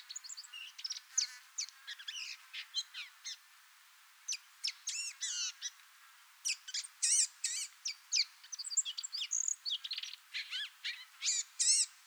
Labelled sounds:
Blue-grey Gnatcatcher (Polioptila caerulea)